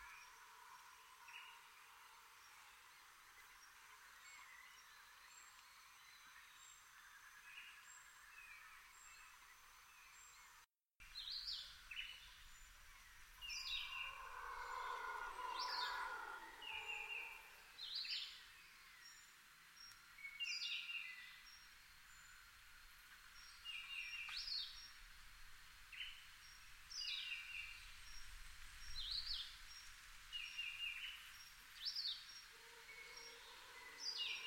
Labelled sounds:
Black-faced Antthrush (Formicarius analis)
- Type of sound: alarm call
- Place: Barro Colorado Nature Monument, Colón, Panama
- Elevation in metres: 70
- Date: 2015-03-10 07:00
- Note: Chip sounds at 0:01, 0:07, 0:12 & 0:26. Two clips joined together, but call interval not altered. Recorded on two separate days at the same site in 60 year-old forest. Filtered to remove background noise